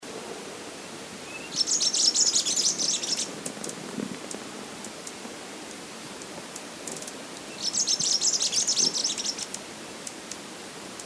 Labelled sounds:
Grey-bellied Flowerpiercer (Diglossa carbonaria)
- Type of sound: song
- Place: Cochabamba: near Mirador de Carahuasi 1, Bolivia
- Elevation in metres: 2930
- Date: 2023-01-27 08:06